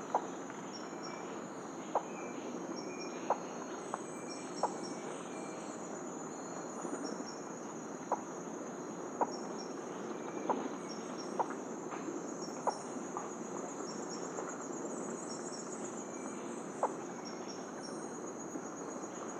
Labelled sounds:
Chestnut-breasted Malkoha (Phaenicophaeus curvirostris)